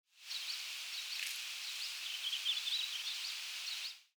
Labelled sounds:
Red-flanked Bluetail (Tarsiger cyanurus)
- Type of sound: song
- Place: Berel, Altai, Kazakhstan
- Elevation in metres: 1200
- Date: 2013-07-04 16:00